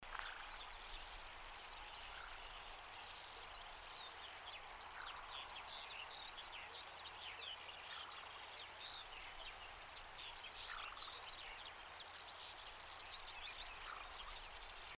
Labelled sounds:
Black-bellied Sandgrouse (Pterocles orientalis)
- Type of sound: call
- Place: Vale Gonçalinho, Castro Verde, Beja, Portugal
- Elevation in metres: 190
- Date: 2016-12-26 11:00
- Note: Birds seen flying around, but didn't see the one in the recording. Larks singing in background. Editing: Band-pass filter, low cutoff frequency .2kHz, some amplification. Equipment: Olympus WS-822 digital recorder with Audio-technica ATR 6550 shotgun